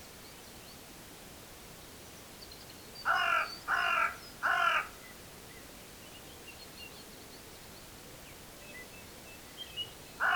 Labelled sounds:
Carrion Crow (Corvus corone)
- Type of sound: call